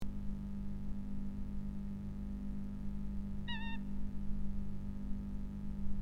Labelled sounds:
Eurasian Coot (Fulica atra)
- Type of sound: nocturnal flight call
- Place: Arrondissement de Lisieux (near Petiville), Calvados, Normandie, France
- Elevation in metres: 20
- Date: 2024-02-05 03:00